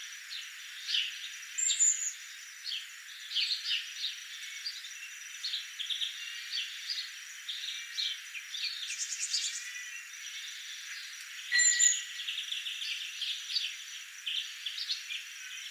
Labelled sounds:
House Sparrow (Passer domesticus)